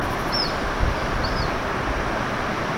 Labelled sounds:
Coopmans's Elaenia (Elaenia brachyptera)
- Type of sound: call
- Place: Mindo (near San Carlos), Cantón San Miguel de Los Bancos, Pichincha, Ecuador
- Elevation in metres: 1300
- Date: 2023-10-25 15:28